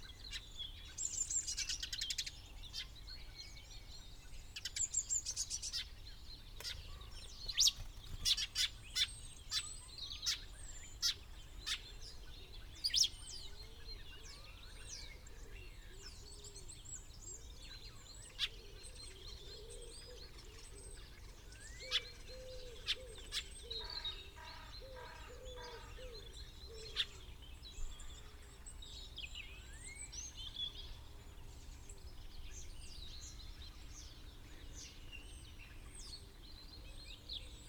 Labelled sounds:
Eurasian Tree Sparrow (Passer montanus)
- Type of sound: call